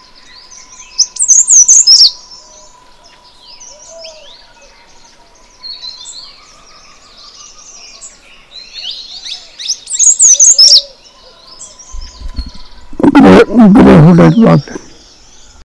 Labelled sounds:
Grey-hooded Warbler (Phylloscopus xanthoschistos)
- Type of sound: song